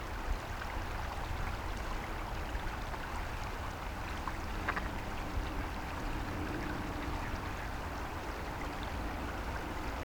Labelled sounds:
Mallard (Anas platyrhynchos)
- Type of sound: call
- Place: Valley Forge National Historical Park, Montgomery County, Pennsylvania, United States
- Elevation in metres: 60
- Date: 2017-01-16 14:31